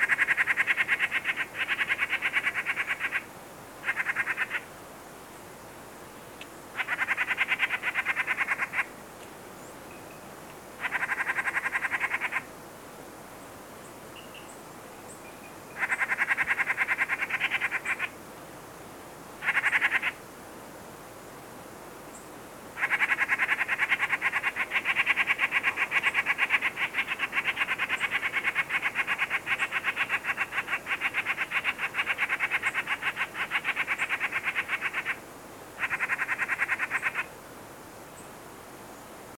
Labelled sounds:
Yellow-billed Cacique (Amblycercus holosericeus)
- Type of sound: alarm call